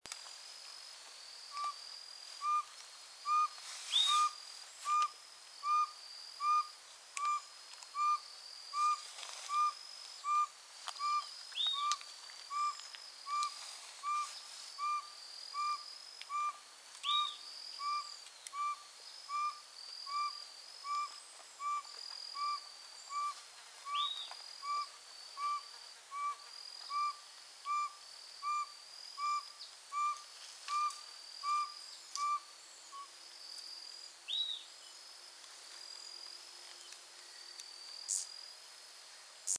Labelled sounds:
Yungas Pygmy Owl (Glaucidium bolivianum)
- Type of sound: song
- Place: near Chuspipata, La Paz, Bolivia
- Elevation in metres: 2900
- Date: 2012-09-20 13:30
- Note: Response to playback from a rufous morph bird as it perched in a medium tree on a steep slope below road